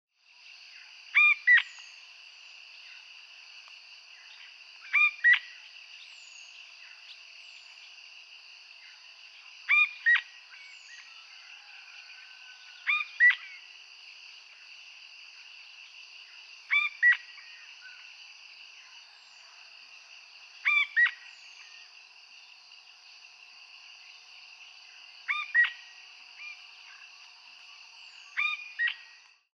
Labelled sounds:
Fork-tailed Drongo (Dicrurus adsimilis)